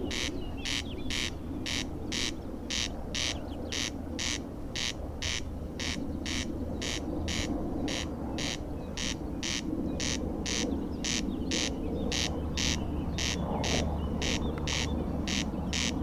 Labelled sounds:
Corn Crake (Crex crex)
- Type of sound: song